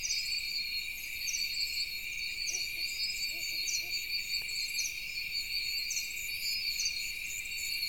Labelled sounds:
African Wood Owl (Strix woodfordii)
- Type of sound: song
- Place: Lompole, Bandundu, Mai-Ndombe, Congo (Democratic Republic)
- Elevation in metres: 360
- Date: 2022-12-18 19:00